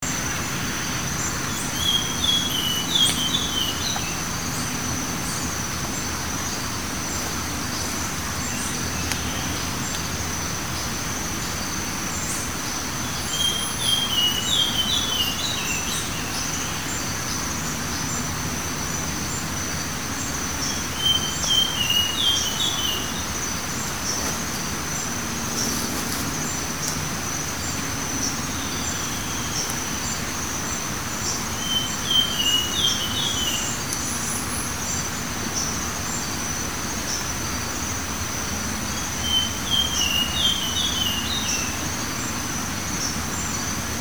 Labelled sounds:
Blue-black Grosbeak (Cyanoloxia cyanoides)
- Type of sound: song
- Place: Guáquira, San Felipe, Yaracuy, Venezuela
- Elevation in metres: 110
- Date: 2016-11-16 06:19